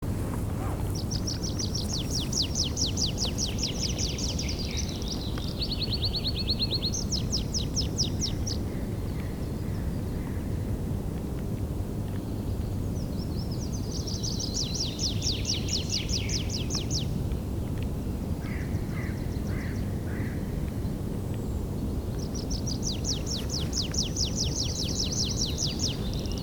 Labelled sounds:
Tree Pipit (Anthus trivialis)
- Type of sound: song
- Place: Urzhumskoye Lesnichestvo, Zvenigovsky District, Respublika Mariy El, Russian Federation
- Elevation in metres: 60
- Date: 2018-05-03 08:30